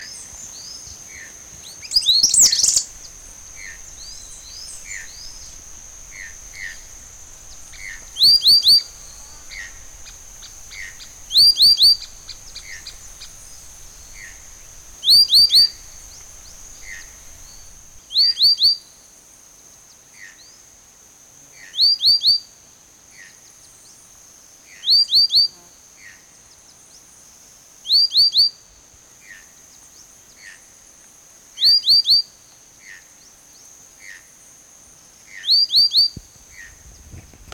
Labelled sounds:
Plumbeous Euphonia (Euphonia plumbea)
- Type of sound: call, song
- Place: Junglaven area, Amazonas, Venezuela
- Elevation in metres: 100
- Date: 1993-11-01
- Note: ID certainty 100%. (Archiv. tape 5 side B track 46 seq. A)